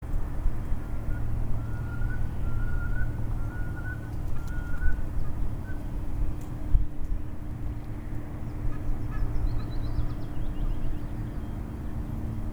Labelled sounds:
Common Scoter (Melanitta nigra)
- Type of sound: call
- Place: Noyabrsk, Gorod Noyabr'sk, Yamalo-Nenetskiy, Russian Federation
- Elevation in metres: 90
- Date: 2018-06-04 07:00